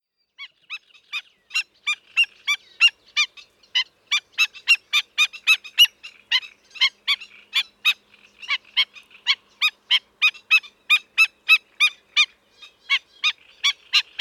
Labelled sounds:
Black-winged Stilt (Himantopus himantopus)
- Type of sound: alarm call, flight call
- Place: Chiaro di Montalto, Nogara, Verona, Veneto, Italy
- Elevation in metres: 10
- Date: 2013-05-18 09:30